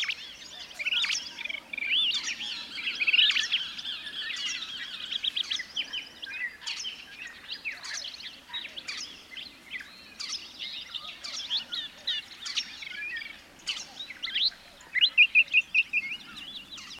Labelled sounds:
Pileated Flycatcher (Xenotriccus mexicanus)